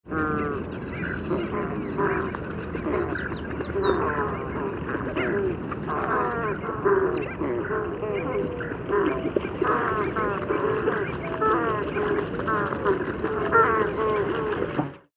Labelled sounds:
Chilean Flamingo (Phoenicopterus chilensis)
- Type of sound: call
- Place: Plata Lagoon east of La Para, Mar Chiquita, Córdoba, Argentina
- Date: 2013-10-29 10:00